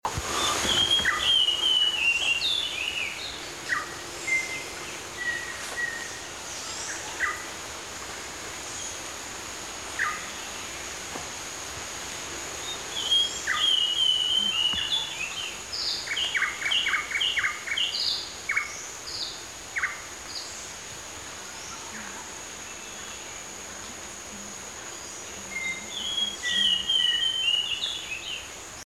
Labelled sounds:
Blue-black Grosbeak (Cyanoloxia cyanoides)
- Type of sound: song
- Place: Summit Gardens, Panama
- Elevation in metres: 100
- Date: 2002-08-04